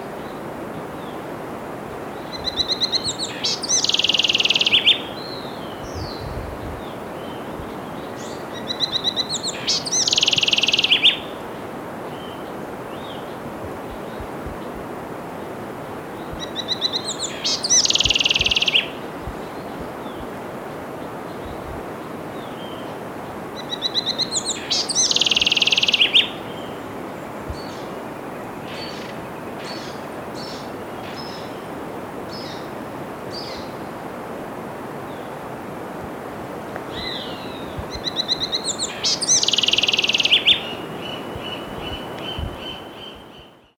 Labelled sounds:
House Wren (Troglodytes aedon)
- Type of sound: song